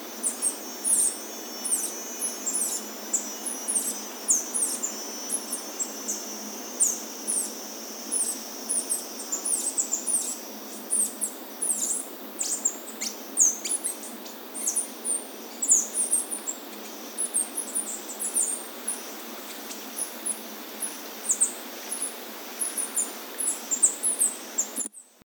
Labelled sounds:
Brassy-breasted Tanager (Tangara desmaresti)